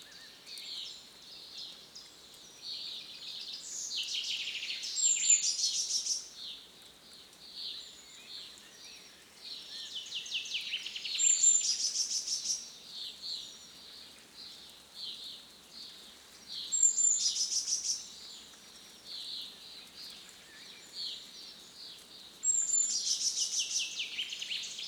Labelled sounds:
Eurasian Blue Tit (Cyanistes caeruleus)
- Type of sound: call